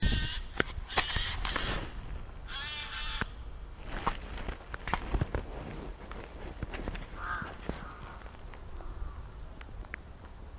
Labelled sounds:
Eurasian Jay (Garrulus glandarius)
- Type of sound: call, imitation
- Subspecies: glandarius
- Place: Gmina Kęty (near Kęty), Powiat oświęcimski, Małopolskie, Poland
- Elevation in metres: 280
- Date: 2022-01-04 12:00
- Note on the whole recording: mimicry of Corvus frugilegus